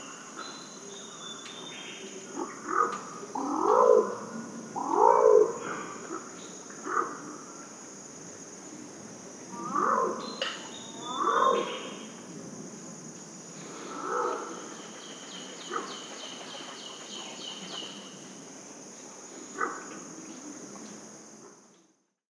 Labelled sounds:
Spice Imperial Pigeon (Ducula myristicivora)
- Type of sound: call